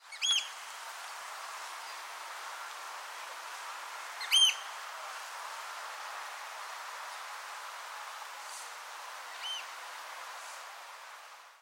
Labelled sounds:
Eurasian Oystercatcher (Haematopus ostralegus)
- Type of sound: flight call
- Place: Burano, near Venezia, Veneto, Italy
- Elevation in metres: 0
- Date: 2015-06-03 12:30